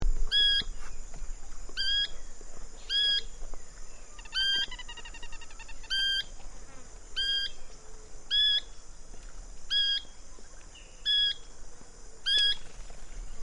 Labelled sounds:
White-lored Spinetail (Synallaxis albilora)
- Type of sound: call
- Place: Pantanal Wildlife Center, MT, Brazil
- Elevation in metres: 110
- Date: 2011-09-03 17:20
- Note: Stern calls. Habitat is tropical deciduous woodland